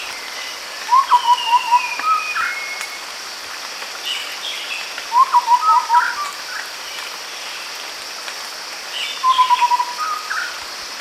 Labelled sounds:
Sri Lanka Scimitar Babbler (Pomatorhinus melanurus)
- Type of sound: duet, song
- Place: Thurusevana Road, Ratnapura, Sabaragamuwa Province, Sri Lanka
- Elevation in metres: 320
- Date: 2007-03-04 07:30